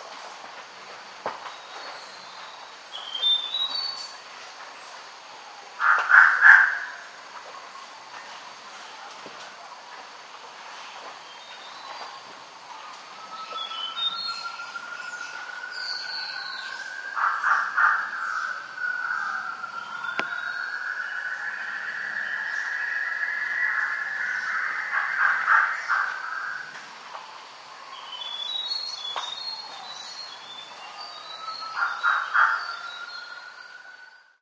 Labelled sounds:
Mountain Peacock-Pheasant (Polyplectron inopinatum)
- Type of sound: call